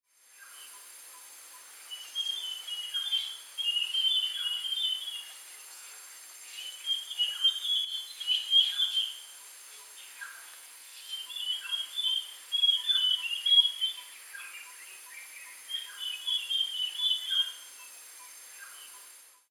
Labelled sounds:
Archer's Ground Robin (Cossypha archeri)
- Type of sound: song
- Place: Mubwindi trail, Ruhija, Bwindi Impenetrable Forest, Uganda
- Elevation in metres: 2200
- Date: 2015-02-27 14:35